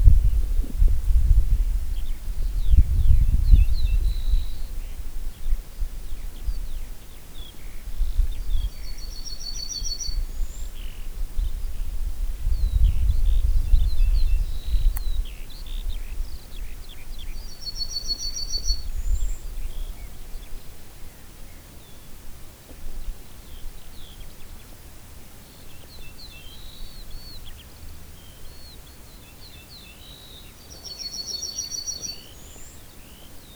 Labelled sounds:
Yellowhammer (Emberiza citrinella)
- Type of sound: song